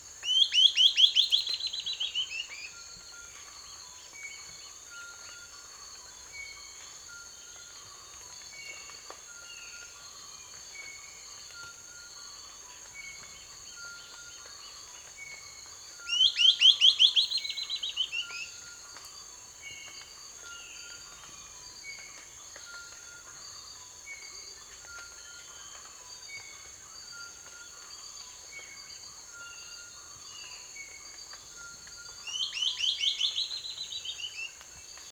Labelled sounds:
Bicolored Antbird (Gymnopithys bicolor)
- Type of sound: song